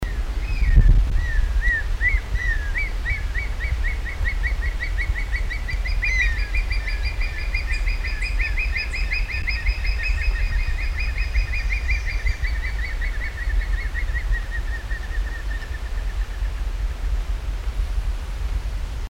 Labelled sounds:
Barred Hawk (Morphnarchus princeps)
- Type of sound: call
- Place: Pichincha: Amagusa 1290 m, Ecuador
- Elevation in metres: 1290
- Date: 2023-04-09 13:05